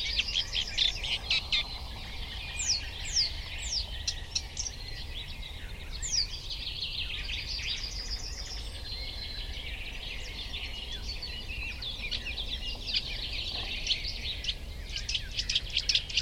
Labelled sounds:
Red-backed Shrike (Lanius collurio)